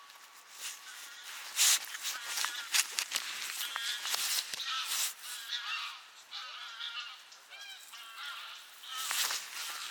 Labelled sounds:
Greylag Goose (Anser anser)
- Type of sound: flight call
- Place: Hamburg, Hamburg, Germany
- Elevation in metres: 20
- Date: 2016-09-15 07:25
- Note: Habitat is urban gardens at Planten un Blomen park. Recording high-pass filtered